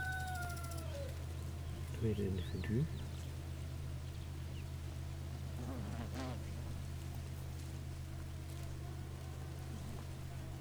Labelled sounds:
Aegean Match Grasshopper (Ochrilidia pruinosa)
- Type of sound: calling song